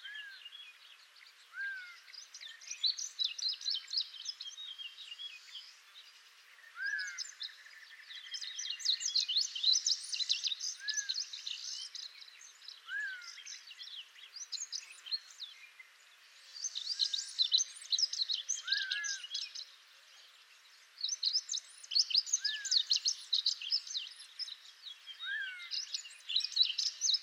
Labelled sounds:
Lazuli Bunting (Passerina amoena)
- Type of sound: song